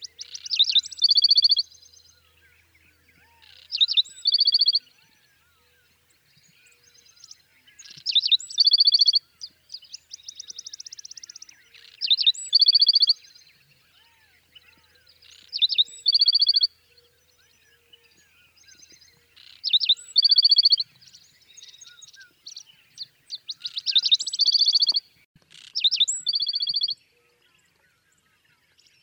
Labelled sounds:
Black-throated Sparrow (Amphispiza bilineata)
- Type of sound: dawn song